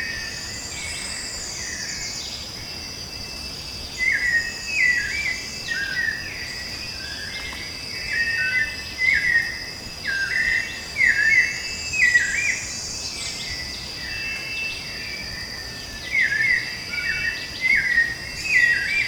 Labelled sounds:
White-necked Thrush (Turdus albicollis)
- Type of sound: song